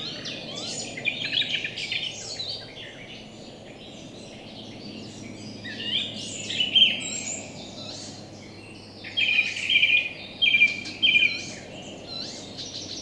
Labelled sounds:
Icterine Warbler (Hippolais icterina)